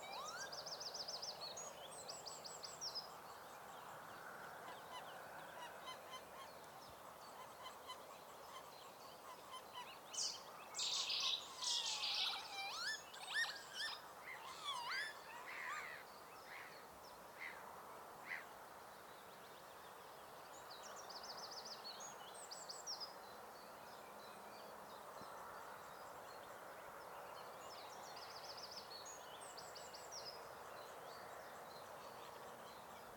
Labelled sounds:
Northern Lapwing (Vanellus vanellus)